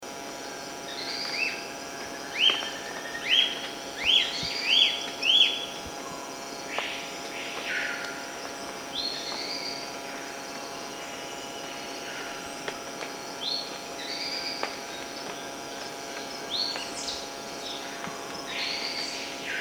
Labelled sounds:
Olivaceous Woodcreeper (Sittasomus griseicapillus)
- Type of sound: song
- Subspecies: transitivus
- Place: Novo Progresso, State of Pará, Brazil
- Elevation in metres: 260
- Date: 2019-06-18 07:30